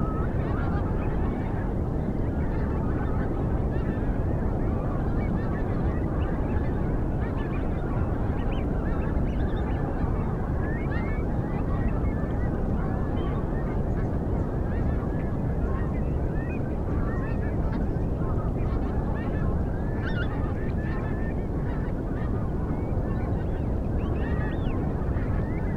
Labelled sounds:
Pink-footed Goose (Anser brachyrhynchus)